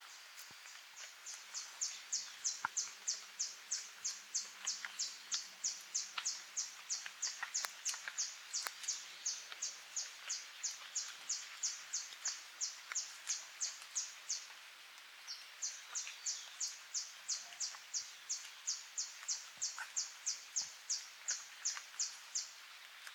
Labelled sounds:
Temminck's Sunbird (Aethopyga temminckii)
- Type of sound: song
- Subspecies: temminckii
- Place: Rafflesia Information Centre, Crocker Range, Sabah, Borneo, Malaysia
- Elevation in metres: 1500
- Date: 2009-07-09 08:30